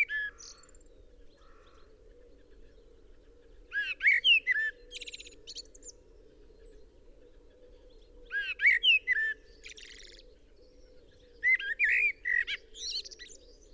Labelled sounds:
Common Blackbird (Turdus merula)
- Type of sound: song